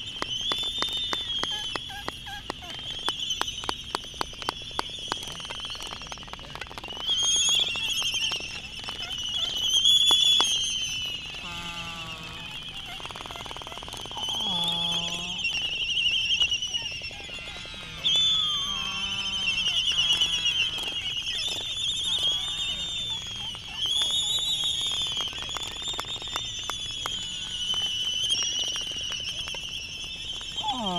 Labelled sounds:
Laysan Albatross (Phoebastria immutabilis)